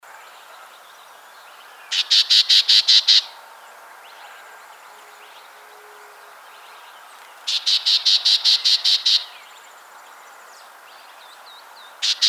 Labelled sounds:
Black-tailed Gnatcatcher (Polioptila melanura)
- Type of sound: call
- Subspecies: lucida
- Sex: male
- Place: Madera Reserve, Green Valley, Pima County, Arizona, United States
- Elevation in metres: 900
- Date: 2018-04-07 11:18